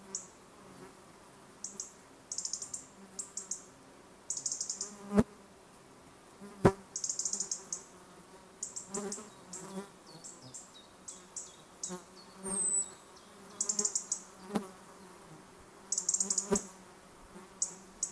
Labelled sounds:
European Robin (Erithacus rubecula)
- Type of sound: alarm call